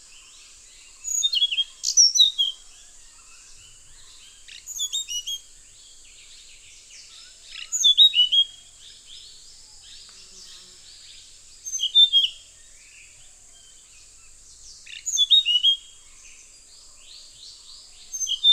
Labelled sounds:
Blue-throated Blue Flycatcher (Cyornis rubeculoides)
- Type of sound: song